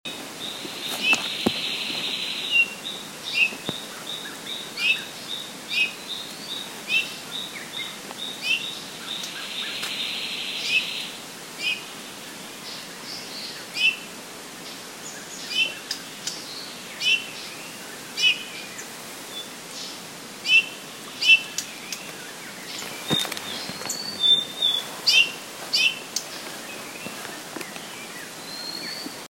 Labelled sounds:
Rubeho Akalat (Sheppardia aurantiithorax)
- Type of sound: call
- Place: Ukaguru Mts., Tanzania
- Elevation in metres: 1000
- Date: 2018-10-11 07:00